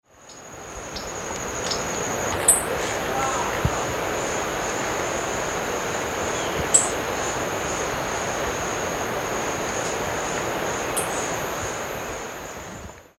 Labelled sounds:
Orange-billed Sparrow (Arremon aurantiirostris)
- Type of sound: call
- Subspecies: occidentalis
- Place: Pichincha: Río Guaycuyacu, Ecuador
- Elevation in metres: 600
- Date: 2002-07-23 13:55